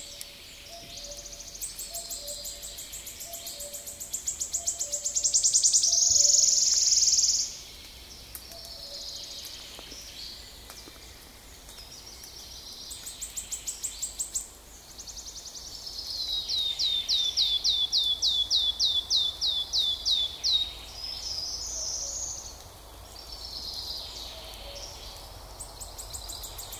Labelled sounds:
Wood Warbler (Phylloscopus sibilatrix)
- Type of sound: song